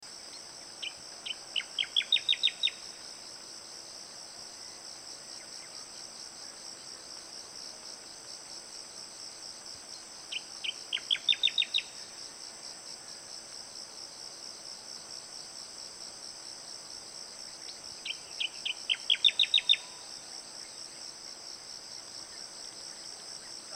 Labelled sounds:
Striated Grassbird (Megalurus palustris)
- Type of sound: song
- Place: Mindanao; Zamboanga, Cabo Negro, Philippines
- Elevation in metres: 600
- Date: 2009-12-11